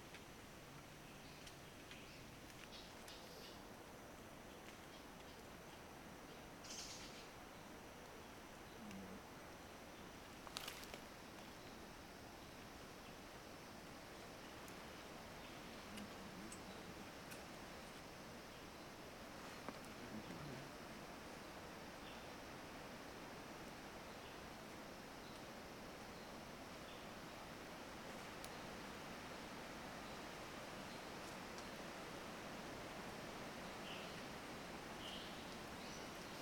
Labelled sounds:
Vanikoro Monarch (Mayrornis schistaceus)
- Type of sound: call